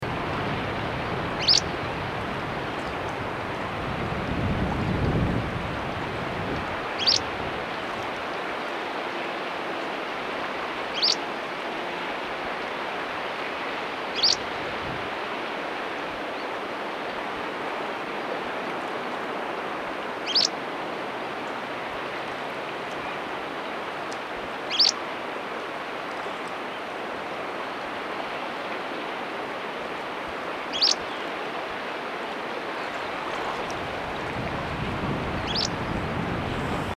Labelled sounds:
Tufted Tit-Tyrant (Anairetes parulus)
- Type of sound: call
- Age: adult
- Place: PN Tierra del Fuego, Tierra del Fuego, Argentina
- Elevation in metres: 20
- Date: 2020-01-16 10:30